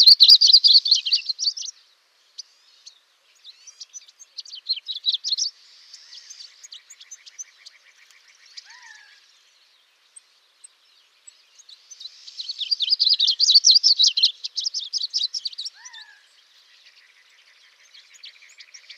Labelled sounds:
Audubon's Warbler (Setophaga auduboni)